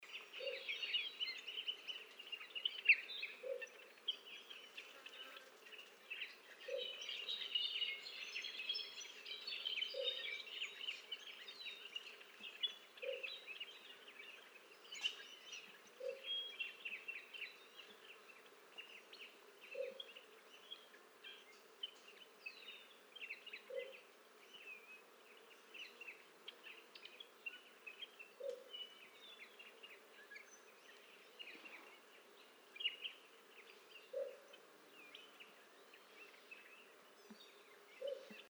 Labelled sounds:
Russet-crowned Motmot (Momotus mexicanus)
- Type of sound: call
- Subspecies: vanrossemi
- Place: Arroyo La Aduana, Álamos, Sonora, Mexico
- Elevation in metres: 600
- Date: 2016-03-20 10:25